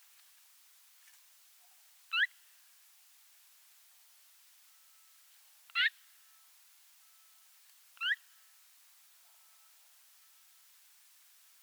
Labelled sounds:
Phainopepla (Phainopepla nitens)
- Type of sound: call